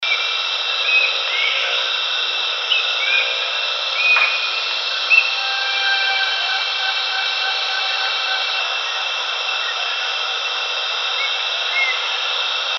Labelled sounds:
Wallace's Hawk-Eagle (Nisaetus nanus)
- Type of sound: call
- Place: Rainforest Discovery Center, Sepilok, Sabah, Borneo, Malaysia
- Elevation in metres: 20
- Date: 2014-04-03 18:26
- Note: Two birds were seen for two consecutive days starting to build a nest in the canopy of a tall tree beside the canopy walkway. [On one occasion one bird attempted to catch a Giant Squirrel Ratufa affinis - the squirrel jumped out of the tree and only narrowly missed being caught as it fell 30m to the ground]. On both evenings, the pair returned to the nest tree just before dusk and gave a few calls, such as these here (along with plenty of cicadas and other insects). Both birds sat on the unfinished nest as it got dark